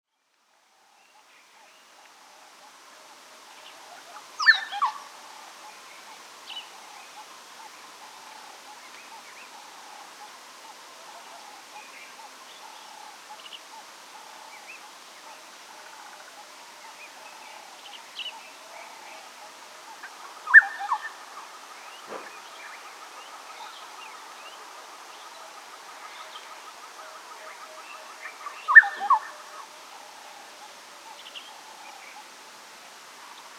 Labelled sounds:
Black-headed Oriole (Oriolus larvatus)
- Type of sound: song
- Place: Mjejane Private Game Reserve, Hectorspruit, Mpumalanga, South Africa
- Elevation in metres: 220
- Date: 2016-06-20 06:00